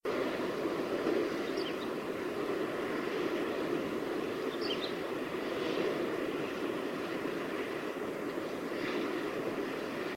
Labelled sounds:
Woodlark (Lullula arborea)
- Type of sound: call
- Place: Landsort, Sweden
- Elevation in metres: 60
- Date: 2012-10-22